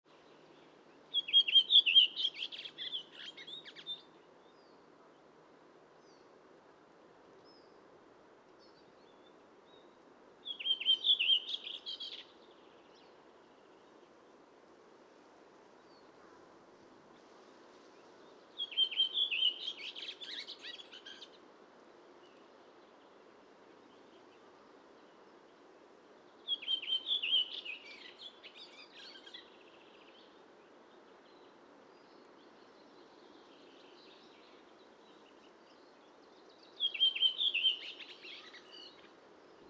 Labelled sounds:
Redwing (Turdus iliacus)
- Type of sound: song
- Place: Tysjöarna, Östersund Jämtland, Sweden
- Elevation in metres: 320
- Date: 2011-06-22 14:01